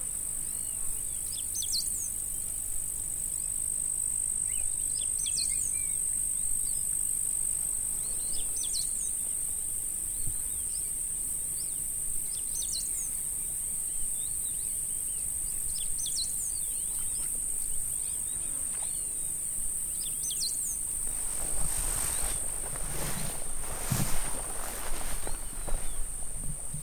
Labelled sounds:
Ibera Seedeater (Sporophila digiacomoi)